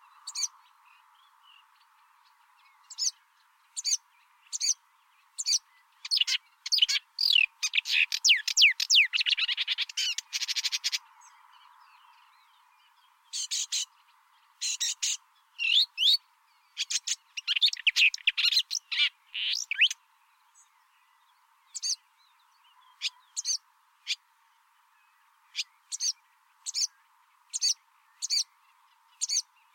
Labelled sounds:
Marsh Warbler (Acrocephalus palustris)
- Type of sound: song